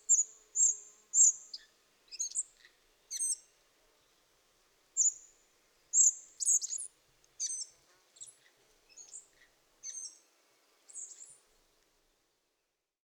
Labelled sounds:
Spotted Flycatcher (Muscicapa striata)
- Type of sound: song